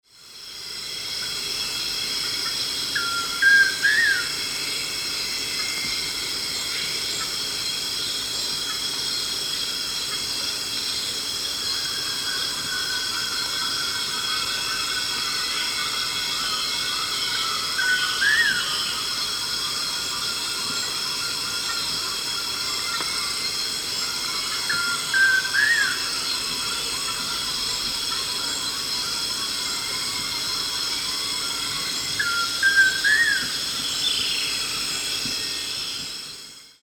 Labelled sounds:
Choco Poorwill (Nyctiphrynus rosenbergi)
- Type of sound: song
- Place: Esmeraldas: El Encanto Reserve, Río Cayapas, Ecuador
- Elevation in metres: 300
- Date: 1996-03-05 18:35